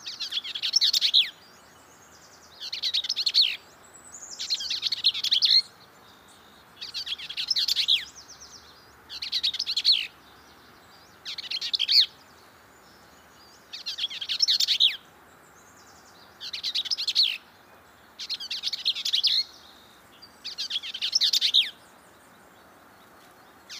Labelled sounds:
Bell's Vireo (Vireo bellii)